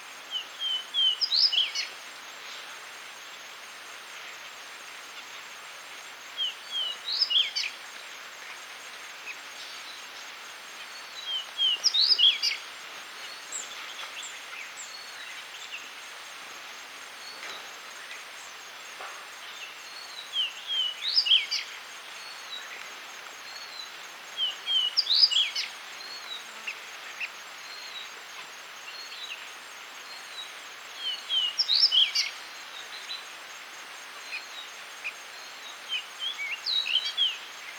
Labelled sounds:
Pied Bush Chat (Saxicola caprata)